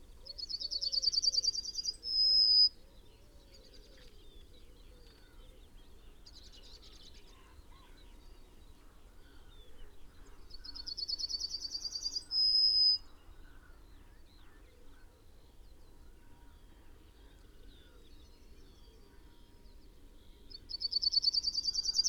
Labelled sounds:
Yellowhammer (Emberiza citrinella)
- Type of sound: song